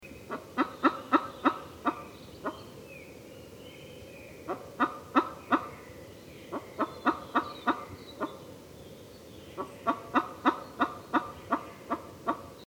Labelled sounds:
Western Capercaillie (Tetrao urogallus)
- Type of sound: call
- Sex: female
- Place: Stensjön, Bjuråker, Hälsingland, Sweden
- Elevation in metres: 340
- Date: 2021-05-08 03:11